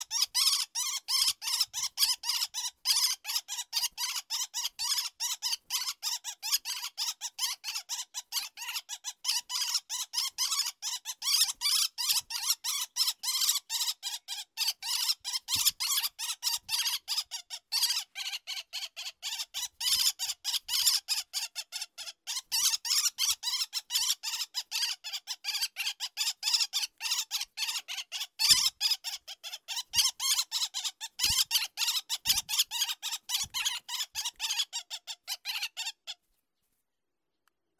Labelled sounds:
Great Spotted Woodpecker (Dendrocopos major)
- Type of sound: alarm call
- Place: Neretas pagasts, Nereta Municipality, Latvia
- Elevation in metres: 100
- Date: 2017-06-18 13:25